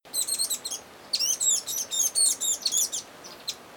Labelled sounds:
Reunion Grey White-eye (Zosterops borbonicus)
- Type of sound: call
- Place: Saint-Denis, Saint Denis, France
- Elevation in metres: 1300
- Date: 2016-02-28 08:00
- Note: Calls given by a single bird in a foraging party